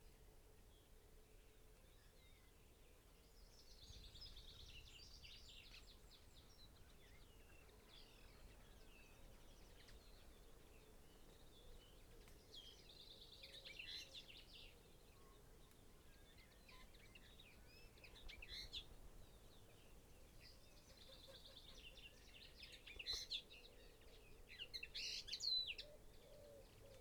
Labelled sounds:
Common Linnet (Linaria cannabina)
- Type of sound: song